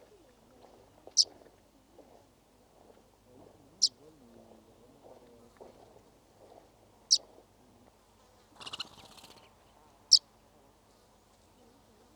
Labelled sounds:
Snow Bunting (Plectrophenax nivalis)
- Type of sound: alarm call, begging call, call, flight call
- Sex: female, male
- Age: juvenile
- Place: Flatey Island, Iceland
- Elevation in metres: 0
- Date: 2018-07-17 10:00